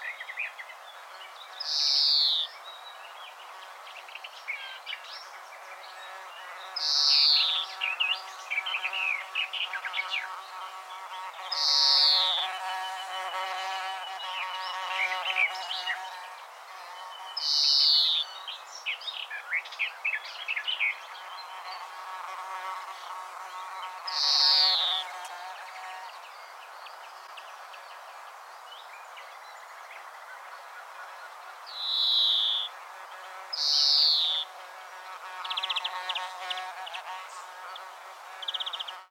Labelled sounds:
European Greenfinch (Chloris chloris)
- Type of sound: song